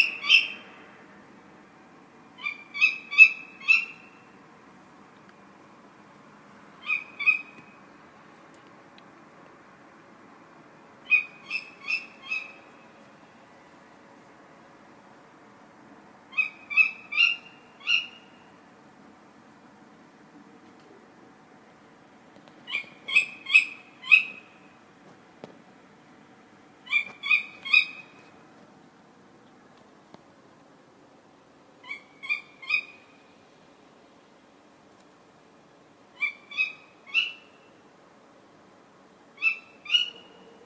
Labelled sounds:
Tawny Owl (Strix aluco)
- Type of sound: call